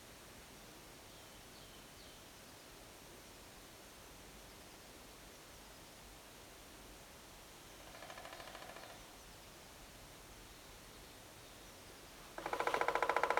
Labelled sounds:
Eurasian Three-toed Woodpecker (Picoides tridactylus)
- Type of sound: drumming